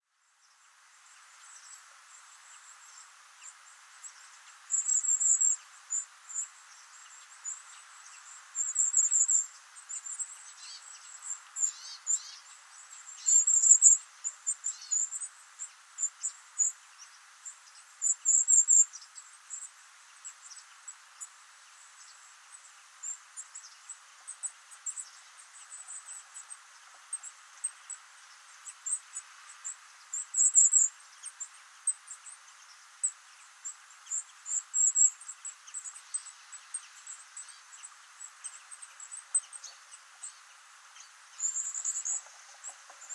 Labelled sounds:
Goldcrest (Regulus regulus)
- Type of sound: call
- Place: Landsort, Nynäshamn Municipality, Stockholms län, Sweden
- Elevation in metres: 10
- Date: 2021-10-05 07:00